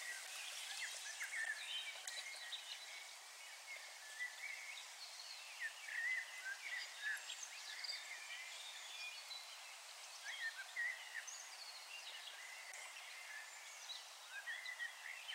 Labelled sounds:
Common Blackbird (Turdus merula)
- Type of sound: song